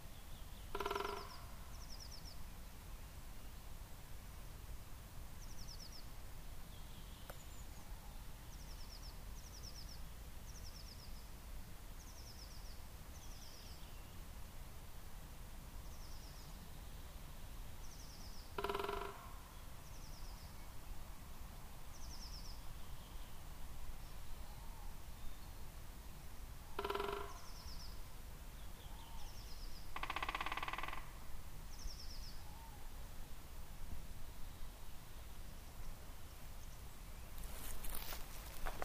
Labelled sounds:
Great Spotted Woodpecker (Dendrocopos major)
- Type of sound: drumming